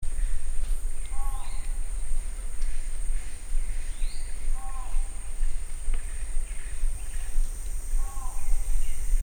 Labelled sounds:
Broad-billed Motmot (Electron platyrhynchum)
- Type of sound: call, song
- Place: Porto Velho, Rondônia, Brazil
- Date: 2014-09-28